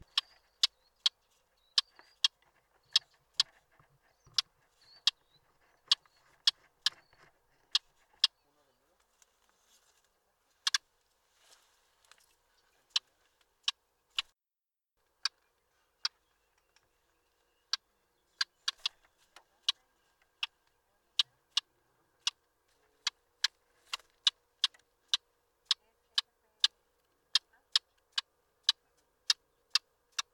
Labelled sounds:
Hooded Oriole (Icterus cucullatus)
- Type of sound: call
- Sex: female
- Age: adult
- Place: Ahome, Sinaloa, Mexico
- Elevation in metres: 0
- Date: 2020-03-17 07:30
- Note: wildtronics mono amplified, Tascam DR05 Audacity Normalized - 10db, aufilter. Bird in portatil studio. Calling from inside the studio